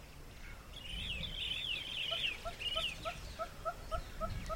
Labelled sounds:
White-throated Bee-eater (Merops albicollis)
- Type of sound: song
- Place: Buffalo Springs and Samburu Reserves, Isiolo, Kenya
- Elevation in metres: 850
- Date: 2015-04-05 07:30